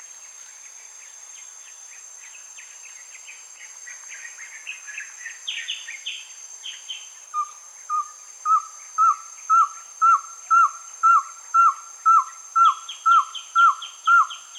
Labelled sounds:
Bar-tailed Trogon (Apaloderma vittatum)
- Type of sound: song
- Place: Mubwindi trail, Ruhija, Bwindi Impenetrable Forest, Uganda
- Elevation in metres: 2200
- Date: 2015-02-27 16:16
- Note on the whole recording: Same individual as XC240265, this time singing from a dead tree with nesting hole. Habitat: primary montane forest